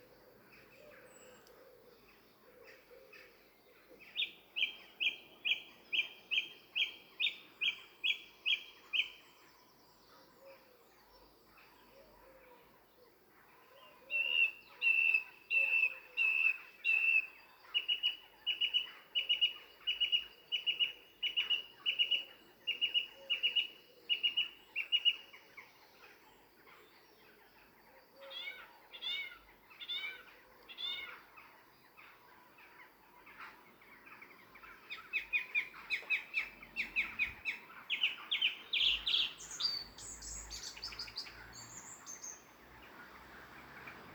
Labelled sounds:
Song Thrush (Turdus philomelos)
- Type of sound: song